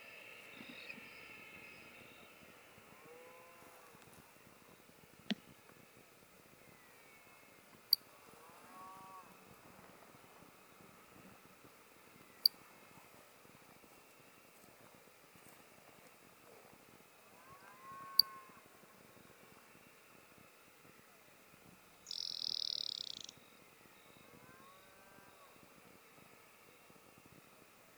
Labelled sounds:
Sickle-winged Nightjar (Eleothreptus anomalus)